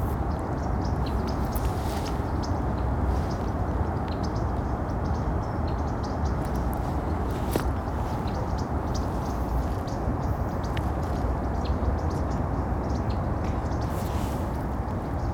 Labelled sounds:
Hepatic Tanager (Piranga hepatica)
- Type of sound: call
- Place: Griffith Park (near Los Angeles), Los Angeles County, California, United States
- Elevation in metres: 160
- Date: 2024-01-05 07:30